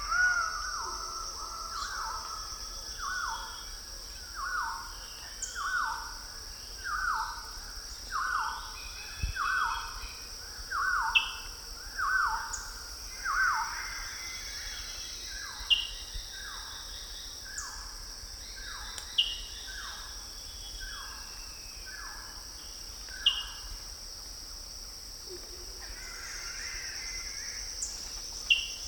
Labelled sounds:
Trumpet Manucode (Phonygammus keraudrenii)